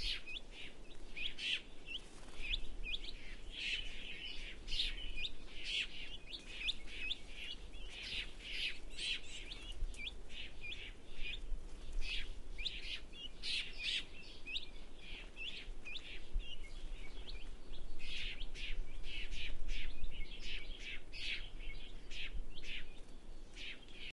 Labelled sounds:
Galapagos Flycatcher (Myiarchus magnirostris)
- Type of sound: begging call